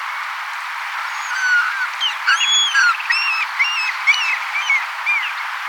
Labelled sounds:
Common Gull (Larus canus)
- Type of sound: call
- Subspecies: canus
- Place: Kerry, County Kerry, Ireland
- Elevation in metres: 0
- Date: 2016-08-27 16:00
- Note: call series given by an adult bird resting on water together with several conspecifics